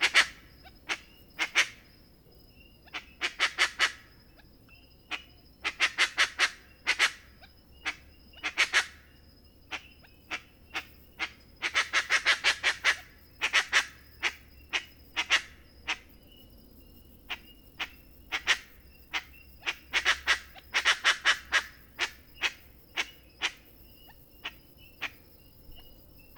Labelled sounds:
Speckled Chachalaca (Ortalis guttata)
- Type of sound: call